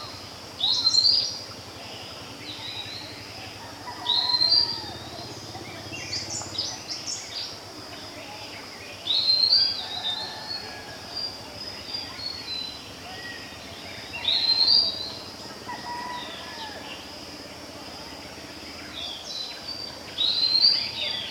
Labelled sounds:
Grey-headed Canary-flycatcher (Culicicapa ceylonensis)
- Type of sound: full song